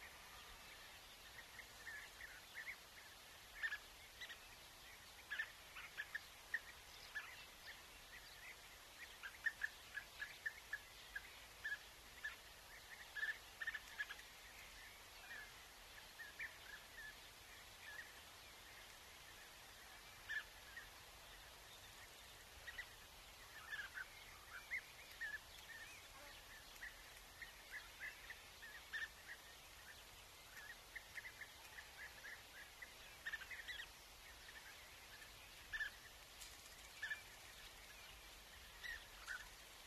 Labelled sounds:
European Bee-eater (Merops apiaster)